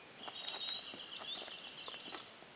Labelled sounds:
Forest Elaenia (Myiopagis gaimardii)
- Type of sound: song
- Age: adult
- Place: Cidelândia, Reserva da Suzano, Maranhão: BR, Brazil
- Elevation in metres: 320
- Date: 2022-12-03 11:24
- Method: in the hand